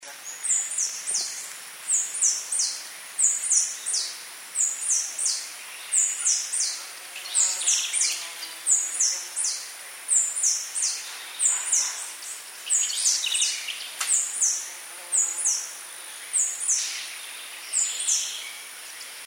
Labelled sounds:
Orange-headed Tanager (Thlypopsis sordida)
- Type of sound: song
- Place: Careiro, Amazonas, Brazil
- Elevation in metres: 10
- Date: 2015-09-16 11:00
- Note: Natural song from an unseen bird in canopy of cecropia-dominated island. Originally identified as Conirostrum bicolor, but playback and comparison with songs of Thlypopsis made it clear that this is song of the latter